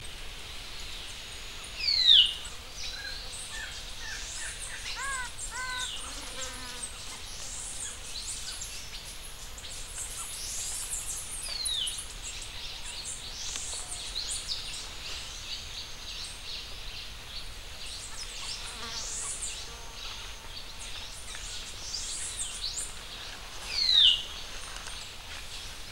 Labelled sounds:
Crimson-hooded Manakin (Pipra aureola)